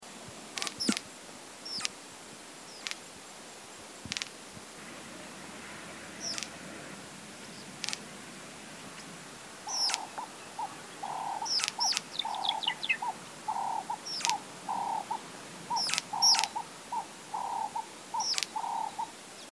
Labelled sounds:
White-crested Helmetshrike (Prionops plumatus)
- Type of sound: call, song
- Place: Mjejane Private Game Reserve, Hectorspruit, Mpumalanga, South Africa
- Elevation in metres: 220
- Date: 2017-07-06 08:00
- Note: A composite track of various calls from the same bird. Song fragments, bill snaps and strage raspy noises